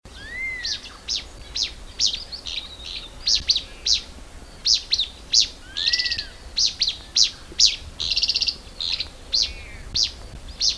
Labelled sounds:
Pale-breasted Spinetail (Synallaxis albescens)
- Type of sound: song
- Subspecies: australis
- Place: La Rioja: RP 25 (3), Argentina
- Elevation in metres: 331
- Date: 2019-11-01 07:01